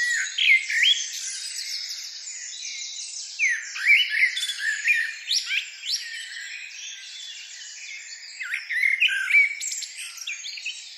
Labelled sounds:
Common Blackbird (Turdus merula)
- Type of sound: song